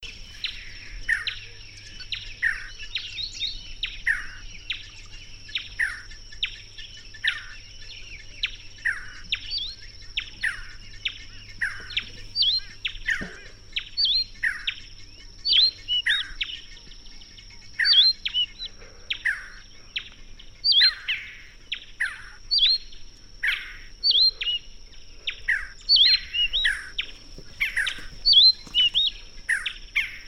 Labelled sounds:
Black-throated Barbet (Tricholaema melanocephala)
- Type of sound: call
- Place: Kilaguni Safari Lodge, Tsavo West National Park, Kenya
- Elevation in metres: 850
- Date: 2022-11-22 08:00